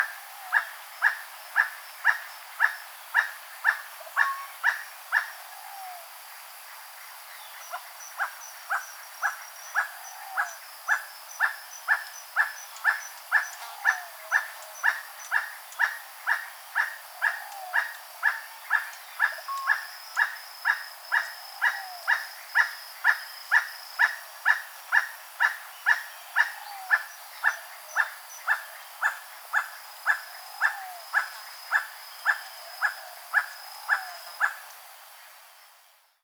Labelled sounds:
Black-throated Toucanet (Aulacorhynchus atrogularis)
- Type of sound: song
- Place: Jepelacio (near Pacaypite), Moyobamba, San Martín, Peru
- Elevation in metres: 1300
- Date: 2023-11-15 07:00